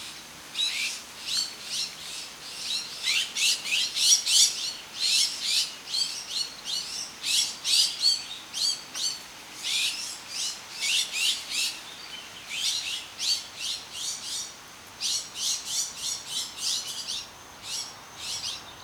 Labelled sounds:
Iberian Magpie (Cyanopica cooki)